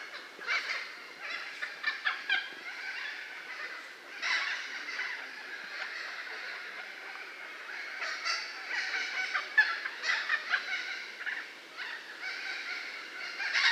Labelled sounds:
Thick-billed Parrot (Rhynchopsitta pachyrhyncha)
- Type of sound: call